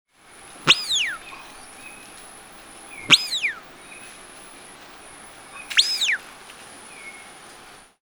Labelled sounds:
Bare-faced Curassow (Crax fasciolata)
- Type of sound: call
- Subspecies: fasciolata
- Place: Cristalino Jungle Lodge, MT, Brazil
- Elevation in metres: 200
- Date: 2011-08-09 6:50